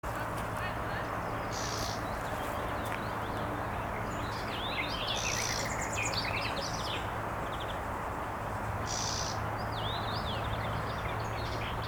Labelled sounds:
Blyth's Reed Warbler (Acrocephalus dumetorum)
- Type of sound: alarm call
- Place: Cheboksary, gorod Cheboksary, Республика Чувашская - Чувашия, Russian Federation
- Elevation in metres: 190
- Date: 2014-06-04 13:00